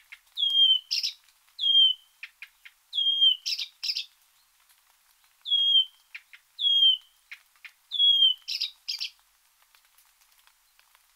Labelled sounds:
Blyth's Reed Warbler (Acrocephalus dumetorum)